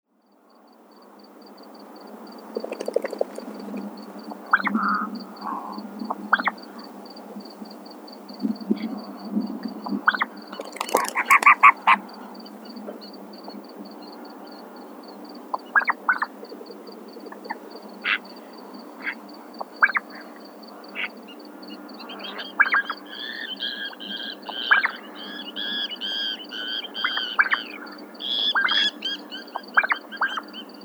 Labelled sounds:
Lichtenstein's Sandgrouse (Pterocles lichtensteinii)
- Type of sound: call, flight call
- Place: Eilot bassin, HaArava Region, Be'er Sheva, South District, Israel
- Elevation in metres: 20
- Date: 2015-04-04 19:30